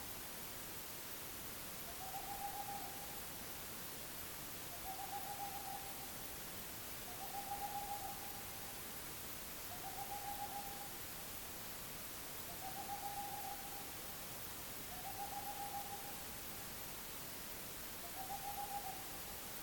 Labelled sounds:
Boreal Owl (Aegolius funereus)
- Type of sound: song